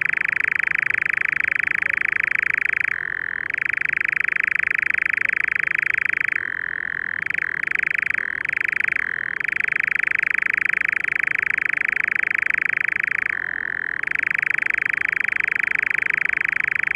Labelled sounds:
European Nightjar (Caprimulgus europaeus)
- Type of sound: song